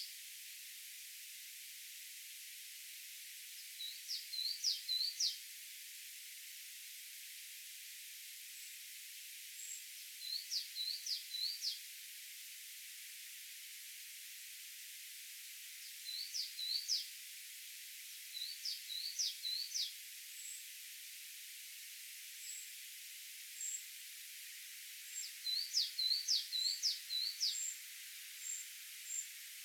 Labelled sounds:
Coal Tit (Periparus ater)
- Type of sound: song